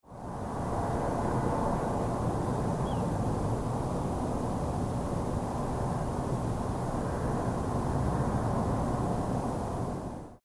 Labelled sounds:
Little Ringed Plover (Charadrius dubius)
- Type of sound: nocturnal flight call
- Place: Pihlajamäki, Helsinki, Uusimaa, Finland
- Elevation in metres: 40
- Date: 2020-05-14 02:13